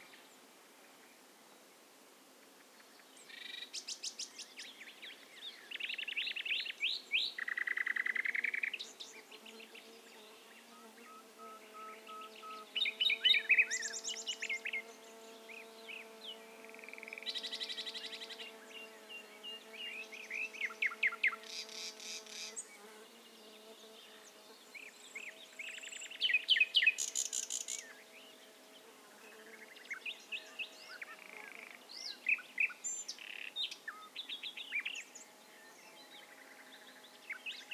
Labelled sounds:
Common Nightingale (Luscinia megarhynchos)
- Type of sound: song